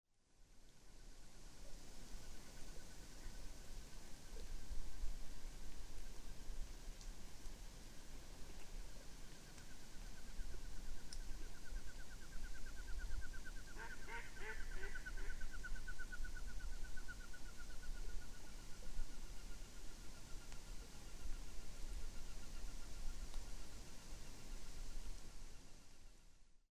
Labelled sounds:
Common Goldeneye (Bucephala clangula)
- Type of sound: flight call, wing noise
- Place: Akcja Siemianowka Bird Ringing Station (near Siemianowka), Podlaskie Voivodeship, Poland
- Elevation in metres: 150
- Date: 2020-10-11 23:30